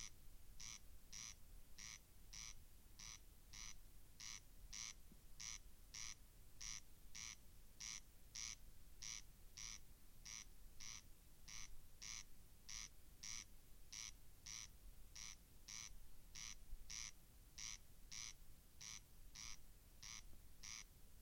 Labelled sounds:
Corn Crake (Crex crex)
- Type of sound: song